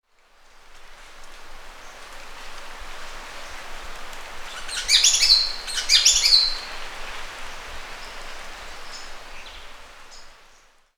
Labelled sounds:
Eungella Honeyeater (Bolemoreus hindwoodi)
- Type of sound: song
- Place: Diggings Rd, Eungella, Queensland, Australia
- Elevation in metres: 850
- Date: 2012-12-16 15:30